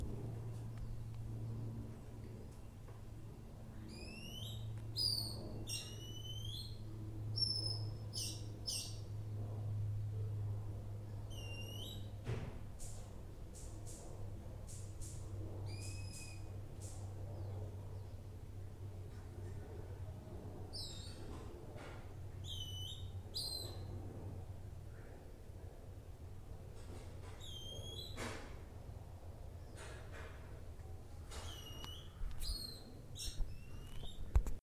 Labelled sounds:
Rusty-margined Flycatcher (Myiozetetes cayanensis)
- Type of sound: song
- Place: Sabaneta, Antioquia, Colombia
- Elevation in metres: 1700
- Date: 2013-11-02 14:25